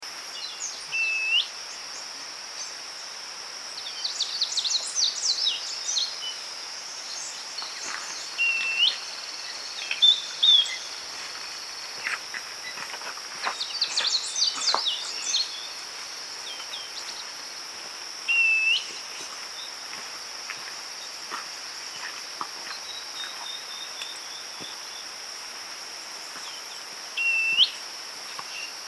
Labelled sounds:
Loja Tyrannulet (Zimmerius flavidifrons)
- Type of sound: call
- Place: Buenaventura NR, El Oro, Ecuador
- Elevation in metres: 500
- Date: 2018-03-25